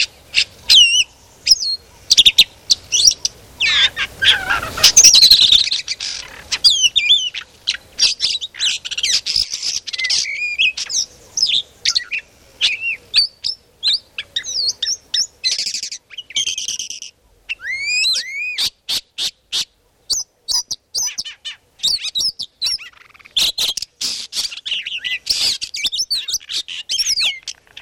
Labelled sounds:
Mocking Cliff Chat (Thamnolaea cinnamomeiventris)
- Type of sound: song